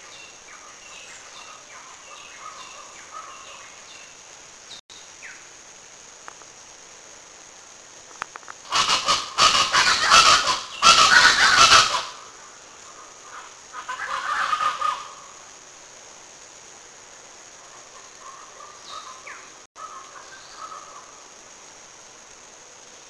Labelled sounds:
Little Chachalaca (Ortalis motmot)
- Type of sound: Call